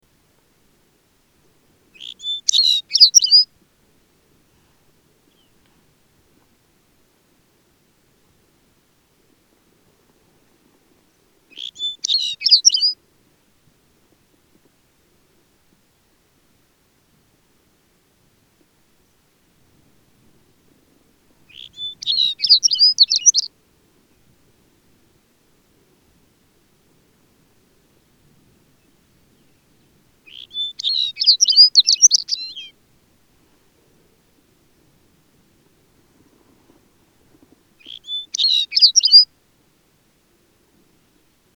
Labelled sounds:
Lapland Longspur (Calcarius lapponicus)
- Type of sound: song
- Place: Tavvavuoma, Lappland, Sweden
- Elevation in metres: 547
- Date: 2010-06-21 07:15